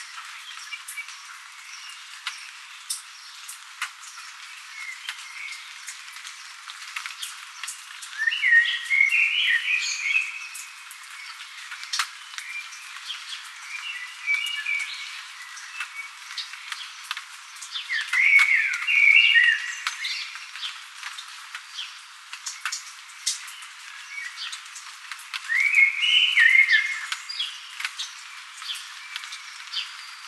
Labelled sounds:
Common Blackbird (Turdus merula)
- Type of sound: song